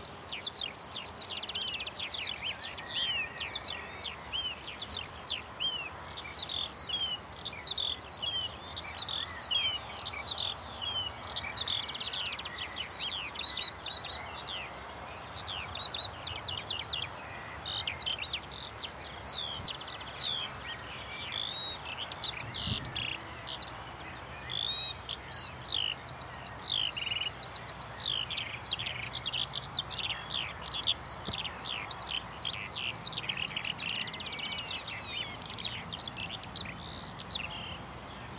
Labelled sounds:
Eurasian Skylark (Alauda arvensis)
- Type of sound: song